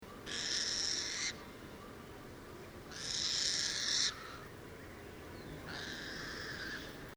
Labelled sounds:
Little Owl (Athene noctua)
- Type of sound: call
- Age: juvenile
- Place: Lesbos Prefecture (near Mithymna), North Aegean, Egeo, Greece
- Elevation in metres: 30
- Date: 2014-05-10 12:00